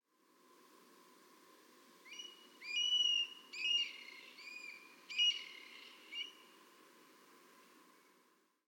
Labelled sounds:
Eurasian Stone-curlew (Burhinus oedicnemus)
- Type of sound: nocturnal flight call
- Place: El Baix Camp (near Riudecols), Tarragona, Catalunya, Spain
- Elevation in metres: 320
- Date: 2022-03-10 22:00